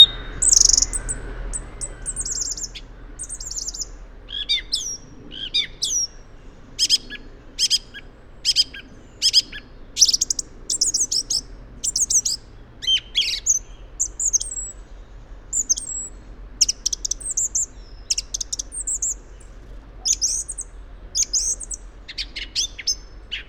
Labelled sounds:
Song Thrush (Turdus philomelos)
- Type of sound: song
- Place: Killeagh, Cork, County Cork, Ireland
- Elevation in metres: 20
- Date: 2022-01-05 09:00